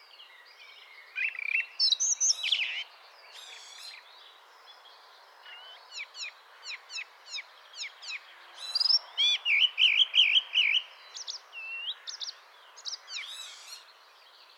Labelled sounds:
Song Thrush (Turdus philomelos)